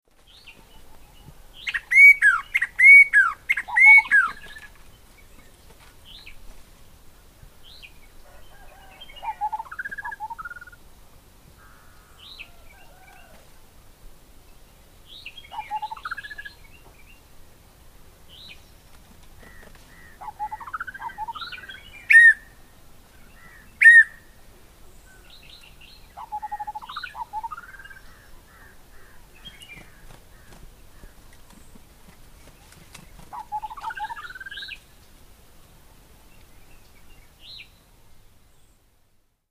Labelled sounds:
Palani Laughingthrush (Montecincla fairbanki)
- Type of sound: song
- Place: Tea Plantations near Munnar, Kerala, India
- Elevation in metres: 1700
- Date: 2006-02-11 09:00